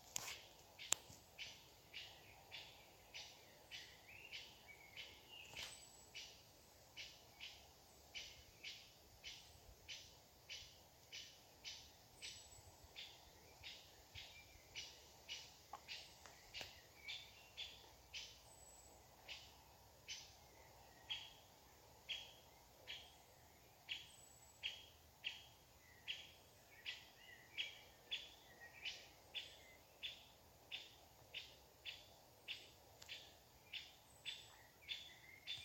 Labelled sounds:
Great Spotted Woodpecker (Dendrocopos major)